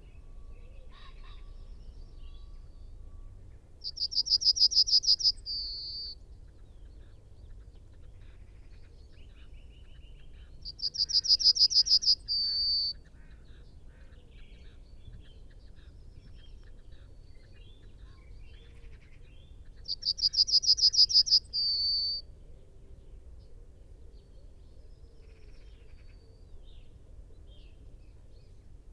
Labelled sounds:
Yellowhammer (Emberiza citrinella)
- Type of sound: song